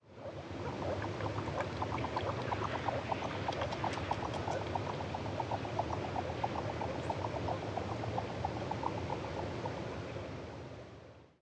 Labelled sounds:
Jack Snipe (Lymnocryptes minimus)
- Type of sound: song
- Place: Kylören, Västerbottens län, Sweden
- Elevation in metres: 0
- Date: 2022-05-07 04:00